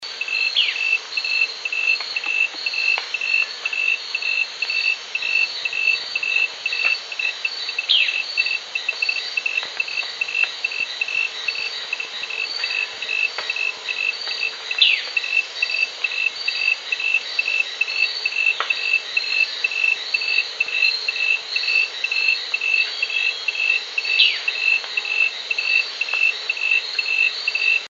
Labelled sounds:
Golden-headed Manakin (Ceratopipra erythrocephala)
- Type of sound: call
- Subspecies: erythrocephala
- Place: Km63 road off BR-174 north of Manaus, AM, Brazil
- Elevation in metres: 100
- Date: 2006-02-02 08:20